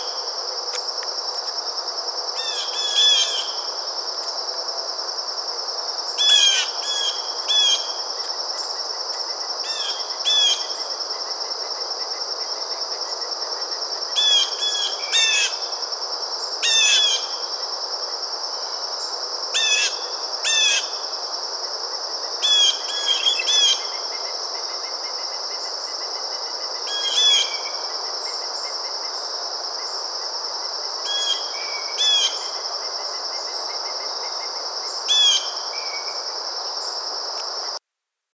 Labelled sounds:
Blue Jay (Cyanocitta cristata)